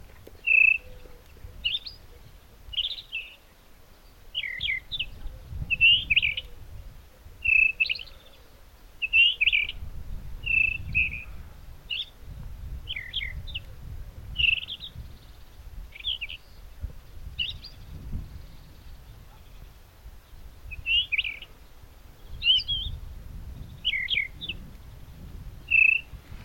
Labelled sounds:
Rufous-tailed Scrub Robin (Cercotrichas galactotes)
- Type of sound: song
- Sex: male
- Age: adult
- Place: Mollina, Spain
- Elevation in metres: 480
- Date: 2021-06-24 10:00